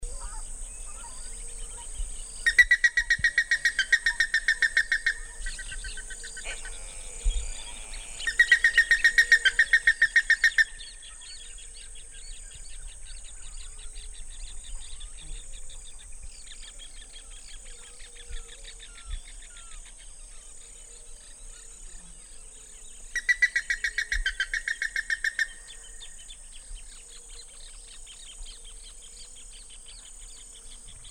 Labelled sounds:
Plumbeous Ibis (Theristicus caerulescens)
- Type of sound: call
- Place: Yacuma province, Beni department, Bolivia
- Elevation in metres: 140
- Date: 2006-08-30 17:43
- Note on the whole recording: a territorial pair at nest site